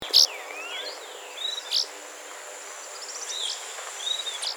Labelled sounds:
Mangrove Swallow (Tachycineta albilinea)
- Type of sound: call
- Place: Ammo Dump Ponds, Colon Province, Panama
- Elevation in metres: 100
- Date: 2009-03-24 15:30